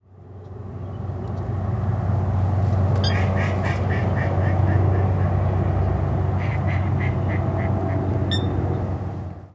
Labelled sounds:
Mallard (Anas platyrhynchos)
- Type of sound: call
- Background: Sora (Porzana carolina)
- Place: Carson City WWTP, Carson City, Nevada, United States
- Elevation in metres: 1400
- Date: 2022-09-10 11:16
- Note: Two birds were at the edge of a cattail marsh